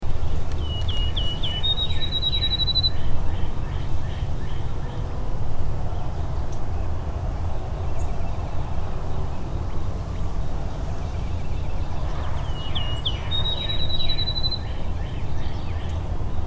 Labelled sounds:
Field Sparrow (Spizella pusilla)
- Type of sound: song
- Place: Prairie Center (near Olathe), Johnson County, Kansas, United States
- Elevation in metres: 300
- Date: 2017-05-15 07:33
- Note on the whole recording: Natural song (one songtype) from bird singing across tallgrass field lined with shelterbreak trees. Signal amplified several dB. Silence gap spans about 45 seconds